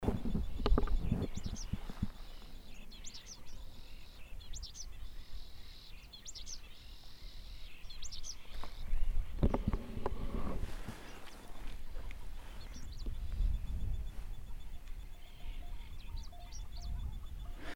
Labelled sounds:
Correndera Pipit (Anthus correndera)
- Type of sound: song
- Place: Estancia La Elena, Ruta 62 y arroyo Saladillo, 25 km al W de Cayasta, departamento Garay, Santa Fe, Argentina
- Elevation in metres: 10
- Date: 2011-09-01 19:00